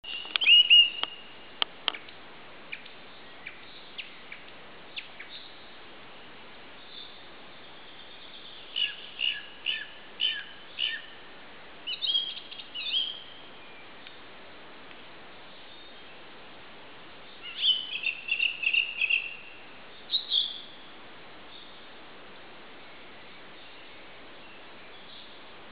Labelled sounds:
Song Thrush (Turdus philomelos)
- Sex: male
- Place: Cugliate-Fabiasco, Varese, Lombardy, Italy
- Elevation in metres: 950
- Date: 2010-04-14 17:00